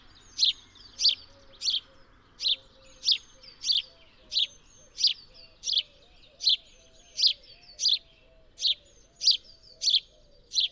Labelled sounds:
House Sparrow (Passer domesticus)
- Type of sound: call
- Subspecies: domesticus
- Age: adult
- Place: Ryedale District (near Helperthorpe), North Yorkshire, England, United Kingdom
- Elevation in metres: 80
- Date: 2022-04-22 05:36
- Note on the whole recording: House sparrow ... not edited ... background noise